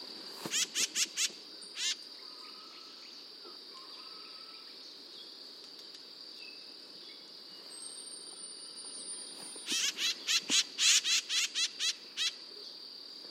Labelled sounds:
White-breasted Woodswallow (Artamus leucorynchus)
- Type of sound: call
- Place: Alor Selatan, Kabupaten Alor, Nusa Tenggara Timur, Indonesia
- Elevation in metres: 1100
- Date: 2017-06-18 08:00